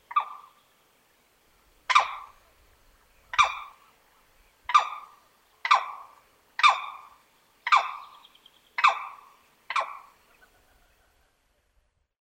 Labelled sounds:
Limpkin (Aramus guarauna)
- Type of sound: call